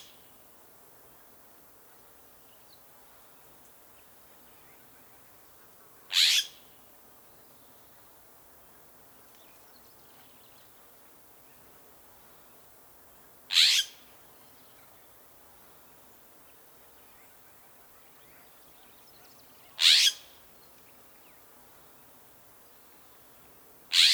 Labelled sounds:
California Scrub Jay (Aphelocoma californica)
- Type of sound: call